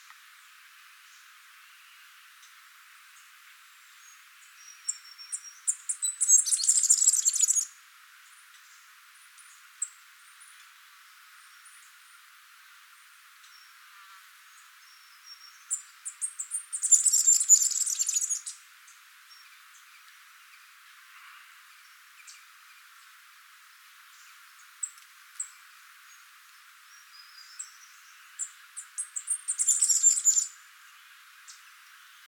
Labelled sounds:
Masked Flowerpiercer (Diglossa cyanea)
- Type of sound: song